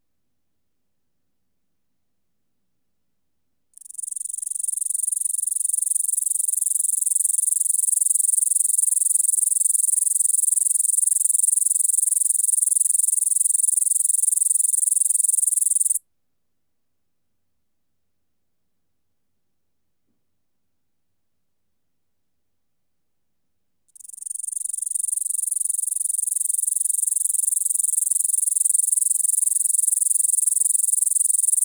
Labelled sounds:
Upland Green Bush-cricket (Tettigonia cantans)
- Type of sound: calling song